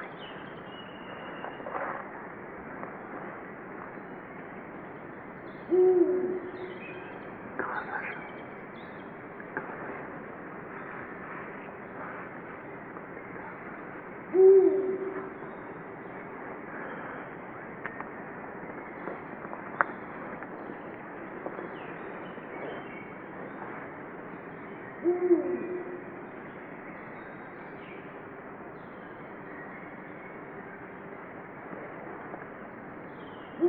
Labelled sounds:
Eurasian Eagle-Owl (Bubo bubo)
- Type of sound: song